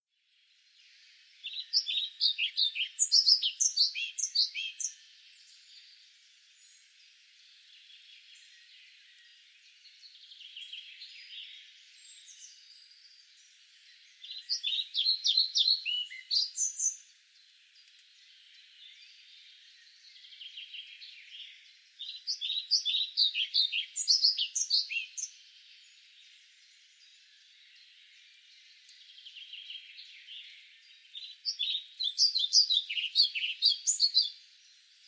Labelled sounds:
European Pied Flycatcher (Ficedula hypoleuca)
- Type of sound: song
- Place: Riesewohld, Dithmarschen, Schleswig-Holstein, Germany
- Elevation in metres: 23
- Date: 2011-04-28
- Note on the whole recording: in mixed dedicuous forest. Recording lasts 28 min. Note the ascending phrases e.g. at 0:49 or 1:34 and the cadence e. g. at 2:13 ! Same spec. as XC76911